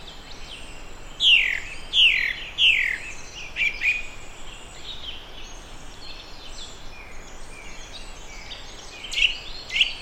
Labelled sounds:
Song Thrush (Turdus philomelos)
- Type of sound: song